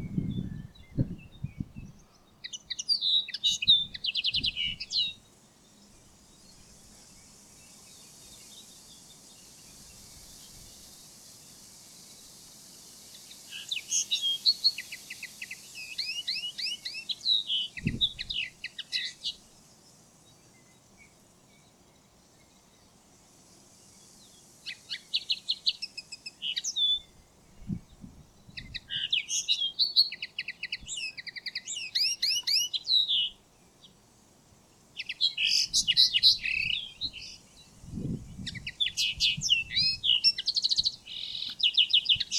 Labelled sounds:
Common Linnet (Linaria cannabina)
- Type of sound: song